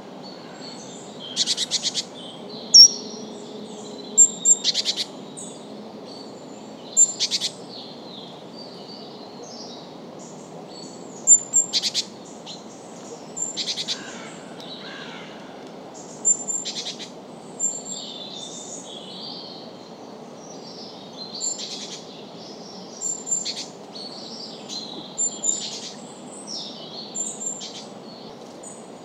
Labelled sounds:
Great Tit (Parus major)
- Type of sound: alarm call